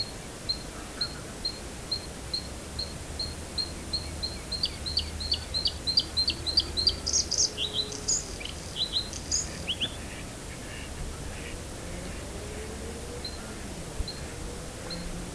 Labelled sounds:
Bluethroat (Luscinia svecica)
- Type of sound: song